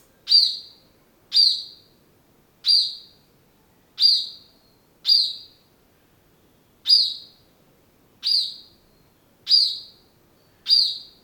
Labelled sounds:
Scaly-breasted Munia (Lonchura punctulata)
- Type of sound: call
- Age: juvenile
- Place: Bhupal housing Colony, Tirupati, Chittoor, Andhra Pradesh, India
- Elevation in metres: 130
- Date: 2020-09-13 15:05